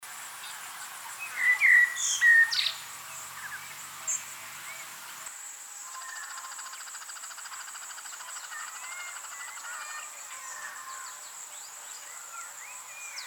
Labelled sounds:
Bare-eyed Thrush (Turdus tephronotus)
- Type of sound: song
- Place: Dakacha general Area, Kilifi County, Kenya
- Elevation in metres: 50
- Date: 2018-12-06 08:38